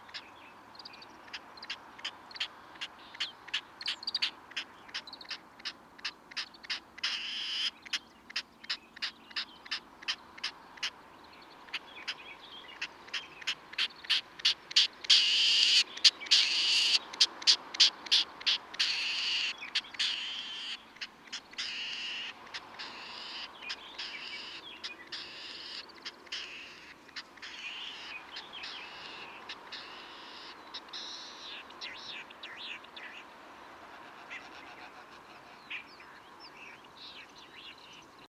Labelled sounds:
Latham's Snipe (Gallinago hardwickii)